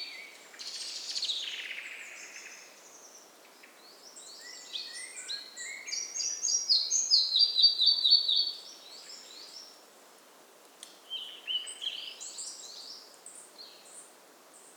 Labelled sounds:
Red-breasted Flycatcher (Ficedula parva)
- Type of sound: song